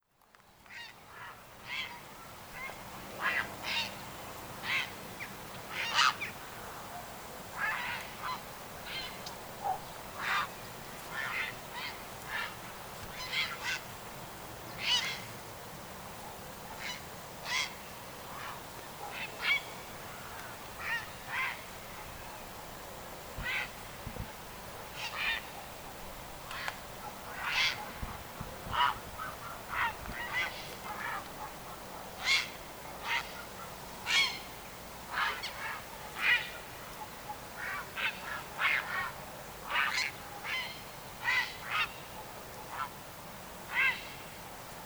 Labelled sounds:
Grey Heron (Ardea cinerea)
- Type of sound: flight call
- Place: Sentina Natural Regional Reserve, San Benedetto del Tronto, AP, Italy
- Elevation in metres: 0
- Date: 2018-09-06 16:00